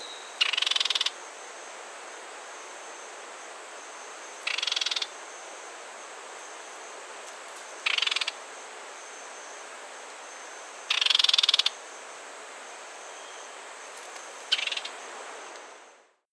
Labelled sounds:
Bay Wren (Cantorchilus nigricapillus)
- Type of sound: call
- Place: Rio Claro reserve, San Francisco, Antioquia, Colombia
- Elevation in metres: 320
- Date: 2018-07-11 16:00